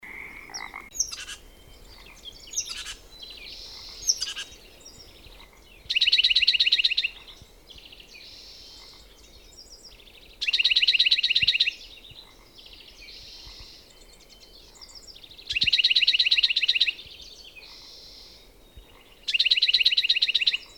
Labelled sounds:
Oak Titmouse (Baeolophus inornatus)
- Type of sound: call, song
- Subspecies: affabilis
- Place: Los Manzanos, Sierra San Pedro Martir, Baja California, Mexico
- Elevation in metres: 1700
- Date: 2006-05-09